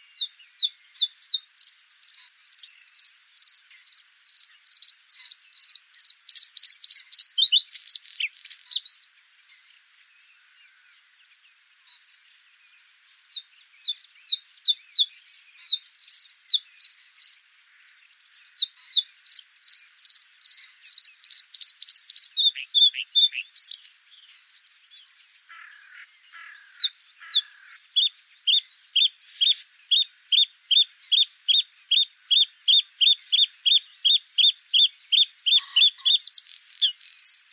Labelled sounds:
Bluethroat (Luscinia svecica)
- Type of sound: song